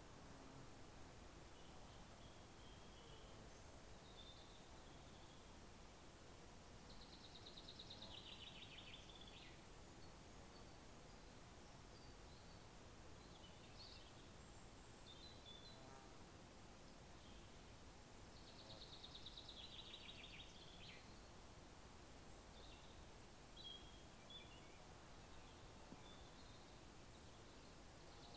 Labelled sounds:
Common Chaffinch (Fringilla coelebs)
- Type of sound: song